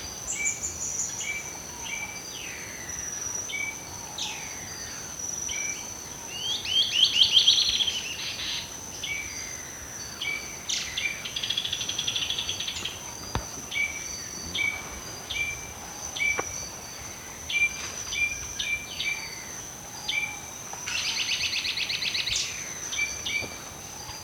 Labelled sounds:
Bicolored Antbird (Gymnopithys bicolor)
- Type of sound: song